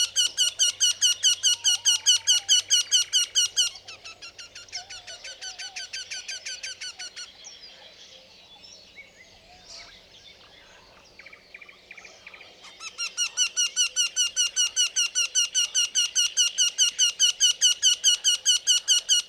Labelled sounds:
Eurasian Wryneck (Jynx torquilla)
- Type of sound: song